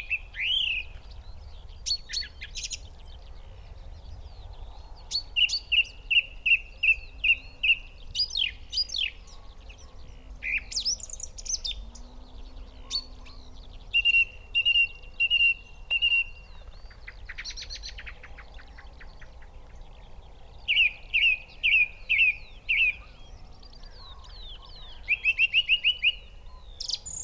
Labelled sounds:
Song Thrush (Turdus philomelos)
- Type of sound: song